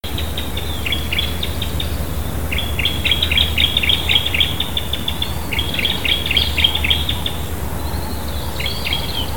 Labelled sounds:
Bar-throated Apalis (Apalis thoracica)
- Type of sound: duet, song
- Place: Kastanjeberg, Stellenbosch, Cape Winelands, Western Cape, South Africa
- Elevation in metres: 260
- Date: 2016-01-12 08:00